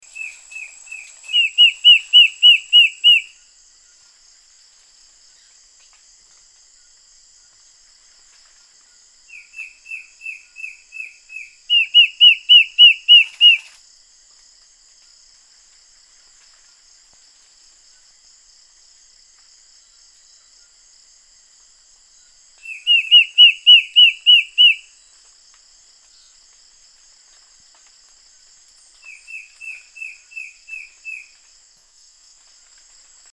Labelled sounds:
Black-headed Antbird (Percnostola rufifrons)
- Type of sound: song
- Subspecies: minor
- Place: Mitu, Vaupes, Colombia
- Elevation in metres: 190
- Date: 2011-06-08 10:40
- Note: song from a pair of birds; the focus bird in this cut is the male